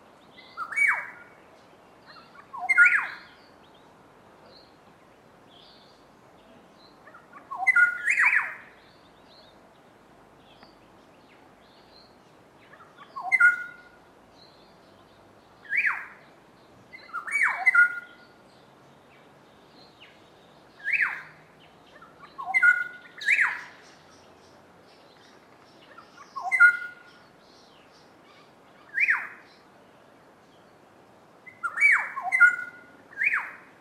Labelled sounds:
Black-headed Oriole (Oriolus larvatus)
- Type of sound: call